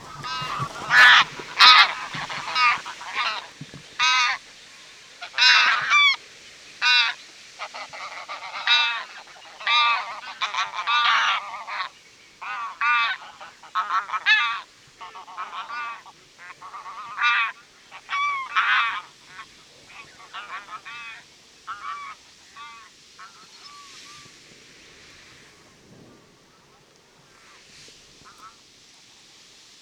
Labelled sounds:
Greylag Goose (Anser anser)
- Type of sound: flight call
- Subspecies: rubrirostris
- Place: Zereg, Khovd, Mongolia
- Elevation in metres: 1100
- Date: 2022-09-04 08:30